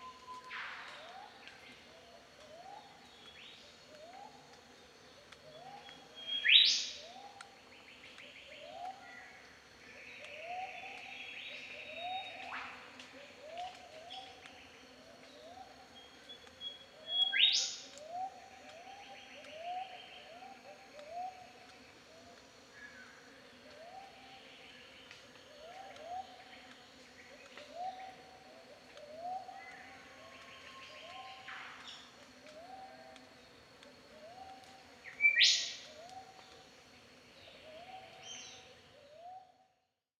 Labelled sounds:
Australian Golden Whistler (Pachycephala pectoralis)
- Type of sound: song